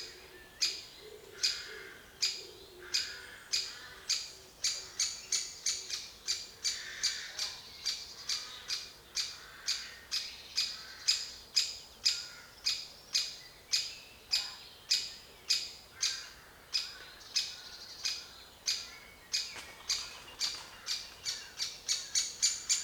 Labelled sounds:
Great Spotted Woodpecker (Dendrocopos major)